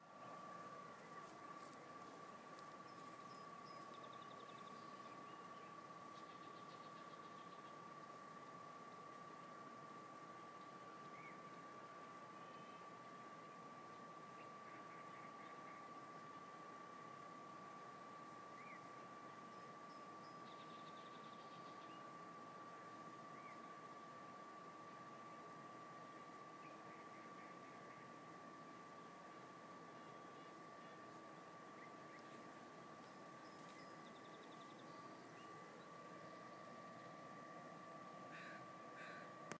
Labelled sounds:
Yellow-breasted Chat (Icteria virens)
- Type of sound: song
- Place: Washington (near Everson), Whatcom County, Washington, United States
- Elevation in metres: 30
- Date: 2017-05-28 06:00
- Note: Audio is very poor. Bird sang for about an hour, from 5:45-6:45. Bizarre sequence of at least five different sounds, including whistling, chipping, car alarm (always in 3s), and tongue clicking. On this clip, bird is most clearly heard at 16s, 26s, and 32s. Note RBNU and SOSP in background